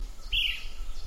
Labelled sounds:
Scalloped Woodcreeper (Lepidocolaptes falcinellus)
- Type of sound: song
- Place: Estação Ecológica Mata Preta, Abelardo Luz, Santa Catarina, Brazil
- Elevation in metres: 950
- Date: 2015-03-07 09:00